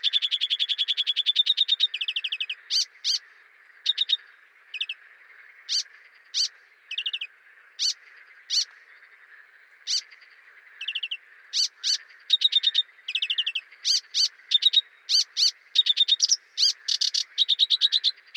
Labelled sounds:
Sedge Warbler (Acrocephalus schoenobaenus)
- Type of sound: song